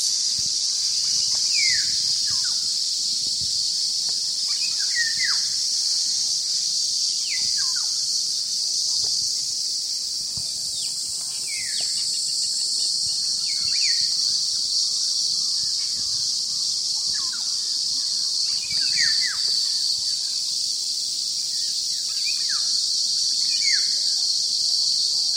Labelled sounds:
Indian Golden Oriole (Oriolus kundoo)
- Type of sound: song
- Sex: male
- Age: adult
- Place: Pench NP, Seoni, Madhya Pradesh, India
- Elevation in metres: 460
- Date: 2011-05-27 06:30